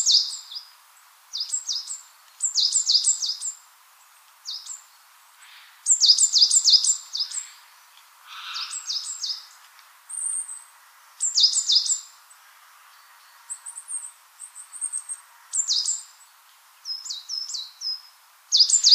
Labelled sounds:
Coal Tit (Periparus ater)